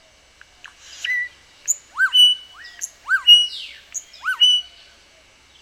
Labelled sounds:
Melodious Blackbird (Dives dives)
- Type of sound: song
- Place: Bahia Principe Tulum, Quintana Roo, Mexico
- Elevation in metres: 10
- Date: 2019-05-03 06:30
- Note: wildtronics mono amplified Tascam DR05 perched on top of the light, it's the reason why we heard an electric noise